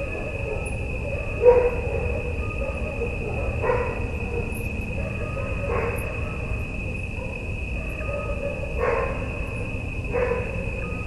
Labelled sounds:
Eurasian Scops Owl (Otus scops)
- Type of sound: song